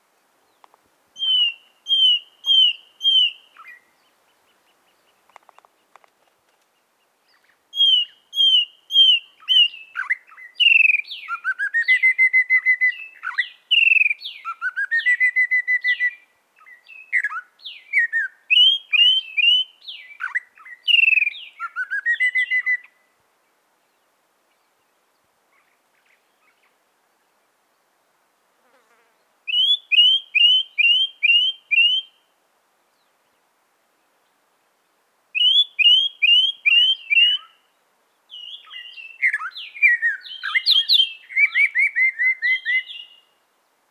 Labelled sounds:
Spotted Palm Thrush (Cichladusa guttata)
- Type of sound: song
- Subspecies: intercalans
- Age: adult
- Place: Mpala Research Centre Campsite, Laikipia County, Kenya
- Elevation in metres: 1700
- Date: 2022-08-19 14:30